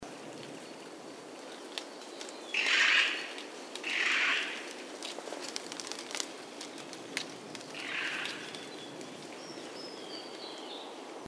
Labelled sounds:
New Zealand Kaka (Nestor meridionalis)
- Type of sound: flight call
- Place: Waipapa Ecological Area, Pureora Forest, North Island, New Zealand
- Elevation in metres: 600
- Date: 2014-11-14 08:00
- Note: Rasp calls from two birds departing from canopy of fairly native podocarp-dominated forest edge